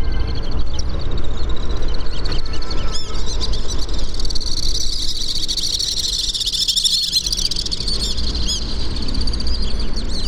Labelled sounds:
Alpine Swift (Tachymarptis melba)